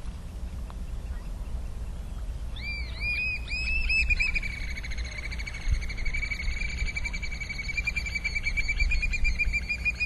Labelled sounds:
Black Oystercatcher (Haematopus bachmani)
- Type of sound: call